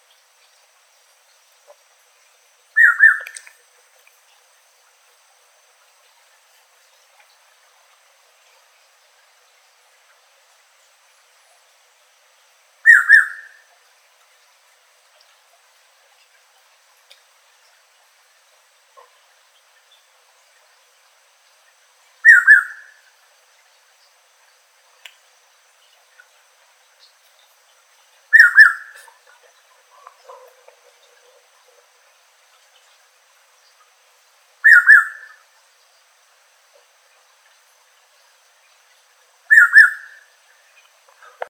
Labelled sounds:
Grey-sided Scimitar Babbler (Erythrogenys swinhoei)
- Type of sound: call